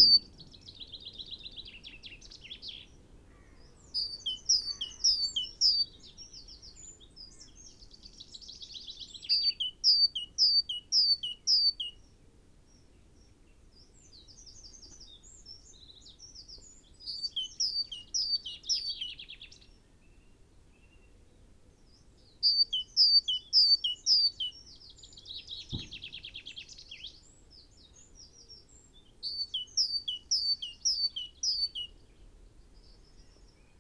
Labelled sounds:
Great Tit (Parus major)
- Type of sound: song